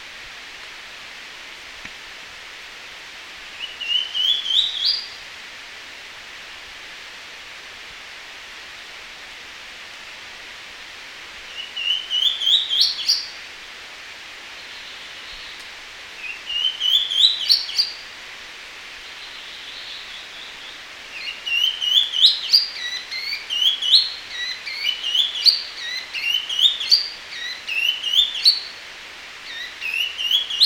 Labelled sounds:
Grey-throated Leaftosser (Sclerurus albigularis)
- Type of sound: song